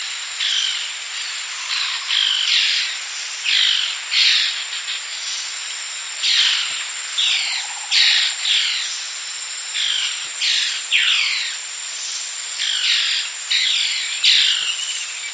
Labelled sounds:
White-plumed Antbird (Pithys albifrons)
- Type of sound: call
- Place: Roura, Beauséjour, French Guiana
- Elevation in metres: 110
- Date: 2018-03-11 09:00